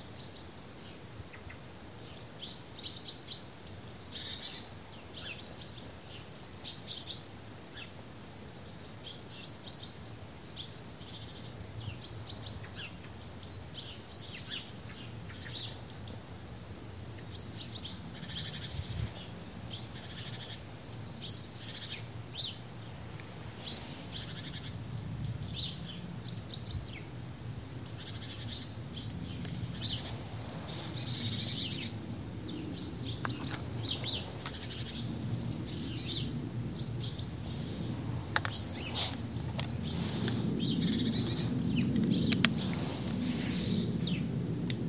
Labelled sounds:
Great Tit (Parus major)